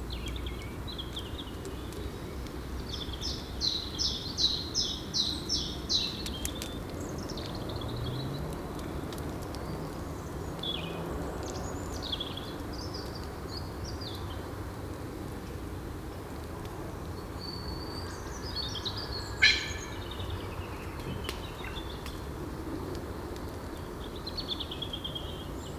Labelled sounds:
Lady Amherst's Pheasant (Chrysolophus amherstiae)
- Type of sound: call